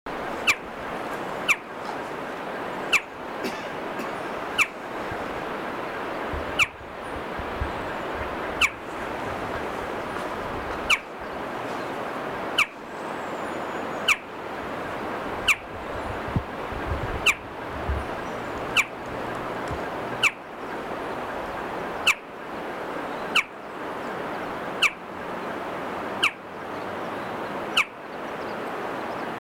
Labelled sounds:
Junin Tapaculo (Scytalopus gettyae)
- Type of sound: song
- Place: Satipo road, Junin, Peru
- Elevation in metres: 2970
- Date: 2003-06-20
- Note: Initially uploaded as "Satipo road form " of S.macropus